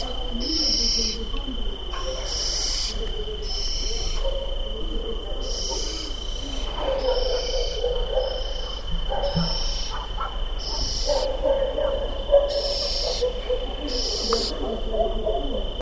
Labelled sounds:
Western Barn Owl (Tyto alba)
- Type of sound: call